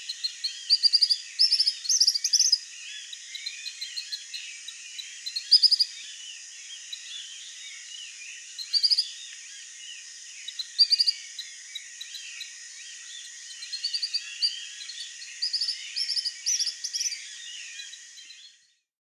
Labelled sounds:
Tropical Kingbird (Tyrannus melancholicus)
- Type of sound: dawn song